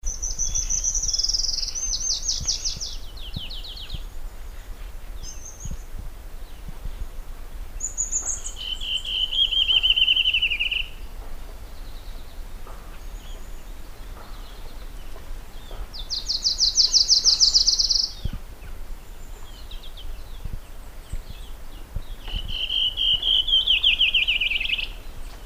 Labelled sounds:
Rand's Warbler (Randia pseudozosterops)
- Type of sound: song
- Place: Eulophiella, Madagascar
- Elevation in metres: 950
- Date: 2022-09-16 11:10
- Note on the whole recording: Singing side-by-side with Stripe-throated Jery, as this species commonly does